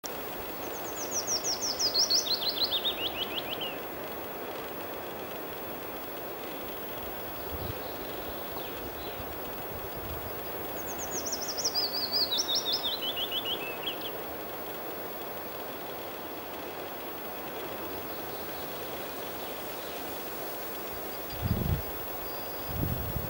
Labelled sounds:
Willow Warbler (Phylloscopus trochilus)
- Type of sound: song
- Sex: male
- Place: Zelenogradskiy rayon, Kaliningradskaya oblast', Russian Federation
- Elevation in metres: 0
- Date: 2014-05-30 10:30